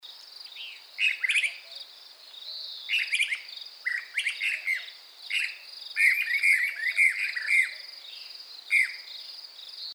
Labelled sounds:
Brown-crested Flycatcher (Myiarchus tyrannulus)
- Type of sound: call, duet, song
- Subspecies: magister
- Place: Portal, Arizona, United States
- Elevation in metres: 1400
- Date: 2012-06-26 05:15